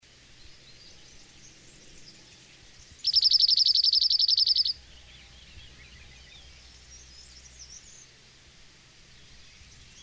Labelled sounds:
Cirl Bunting (Emberiza cirlus)
- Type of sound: Song
- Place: Bellaguarda, Les Garrigues, Catalunya, Spain
- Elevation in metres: 650
- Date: 2010-05-24 8:30